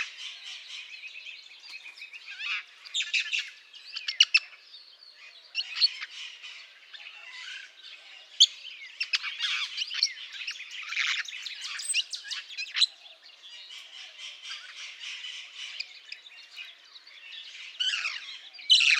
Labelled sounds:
White-fronted Amazon (Amazona albifrons)
- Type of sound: call